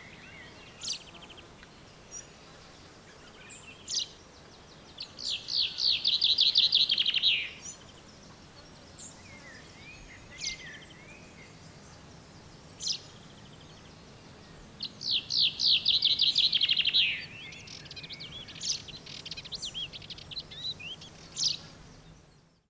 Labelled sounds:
Common Chaffinch (Fringilla coelebs)